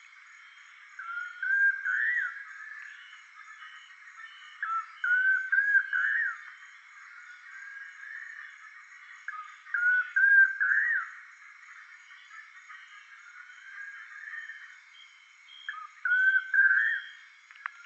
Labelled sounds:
Choco Poorwill (Nyctiphrynus rosenbergi)
- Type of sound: song
- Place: Luis Vargas Torres (Cab. en Playa de Oro) (near Playa de Oro), Eloy Alfaro, Esmeraldas, Ecuador
- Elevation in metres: 90
- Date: 2019-11-06 19:00